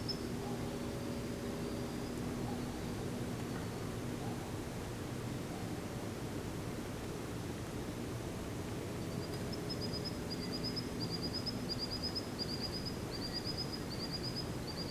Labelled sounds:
Common Sandpiper (Actitis hypoleucos)
- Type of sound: call